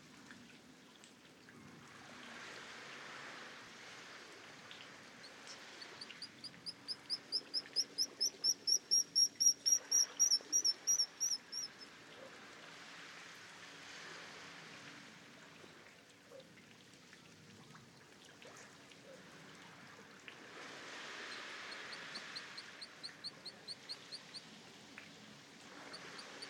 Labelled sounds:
Black Guillemot (Cepphus grylle)
- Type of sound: call